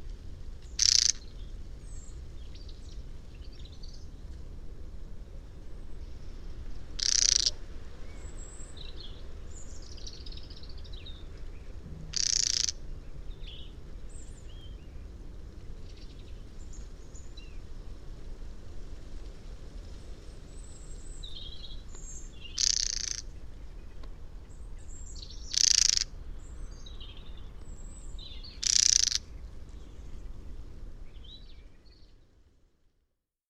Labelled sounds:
Mistle Thrush (Turdus viscivorus)